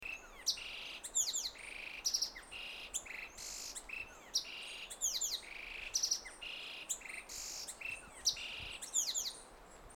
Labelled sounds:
Bronze-green Euphonia (Euphonia mesochrysa)
- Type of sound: song
- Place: Aguas Verdes, Amazonas, Peru
- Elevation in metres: 1000
- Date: 2006-12-14